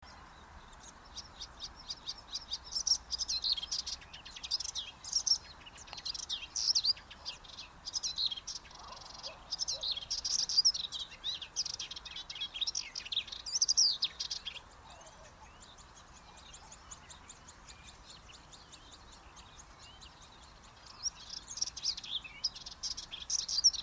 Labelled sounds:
Melodious Warbler (Hippolais polyglotta)
- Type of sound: song
- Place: Sítio de Cabanas, São Vicente, Braga, Braga, Portugal
- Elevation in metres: 150
- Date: 2020-05-14 12:17